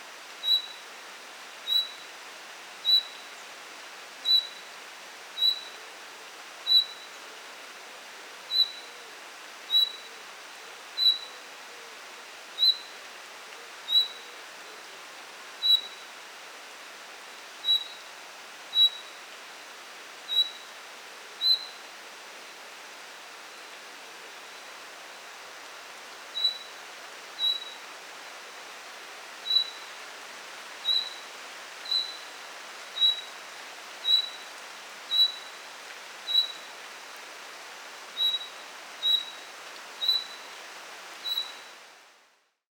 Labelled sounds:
Common Chaffinch (Fringilla coelebs)
- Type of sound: call